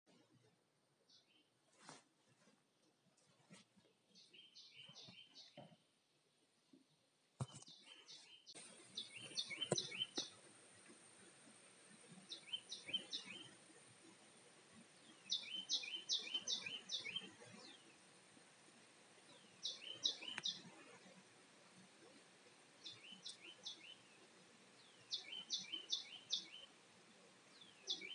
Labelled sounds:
Common Tailorbird (Orthotomus sutorius)
- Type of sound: song
- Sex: male
- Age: adult
- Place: Payyavoor, Kannur, Kerala, India
- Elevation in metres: 50
- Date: 2022-09-03 08:30